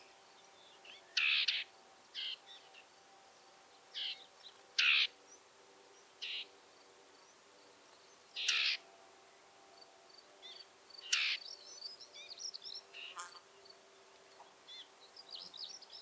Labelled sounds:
Dartford Warbler (Curruca undata)
- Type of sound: alarm call, call
- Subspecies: dartfordiensis
- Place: Arrondissement de Châtellerault (near Vouneuil-sur-Vienne), Vienne, Nouvelle-Aquitaine, France
- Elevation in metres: 120
- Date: 2021-06-10 10:00